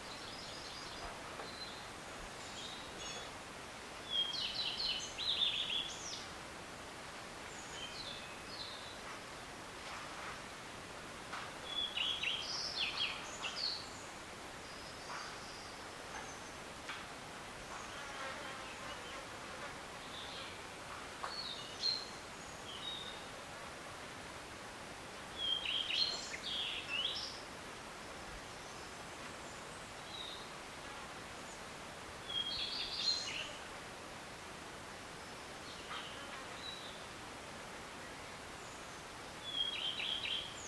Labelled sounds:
Common Redstart (Phoenicurus phoenicurus)
- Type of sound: song